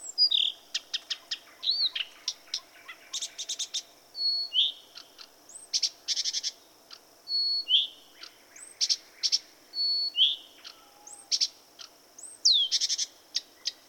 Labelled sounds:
Blyth's Reed Warbler (Acrocephalus dumetorum)